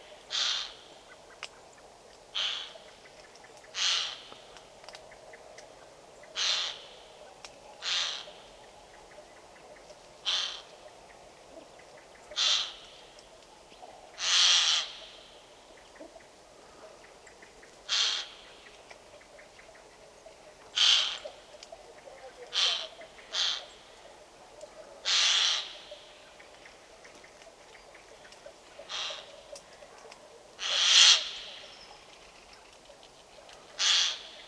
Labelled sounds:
Eurasian Jay (Garrulus glandarius)